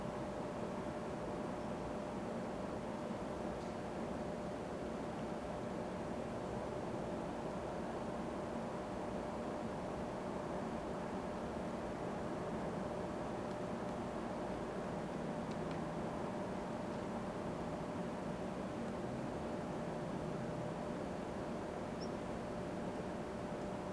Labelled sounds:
Black Redstart (Phoenicurus ochruros)
- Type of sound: nocturnal flight call
- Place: Arrondissement de Meaux (near Mouroux), Seine-et-Marne, Île-de-France, France
- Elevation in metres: 110
- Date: 2024-03-21 23:41